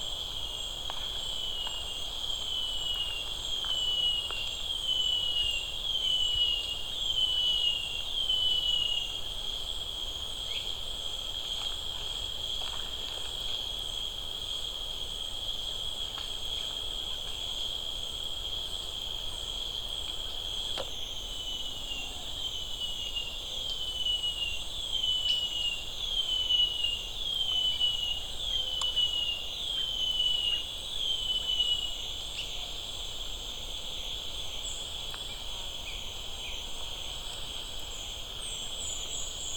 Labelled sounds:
Brown-headed Greenlet (Hylophilus brunneiceps)
- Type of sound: song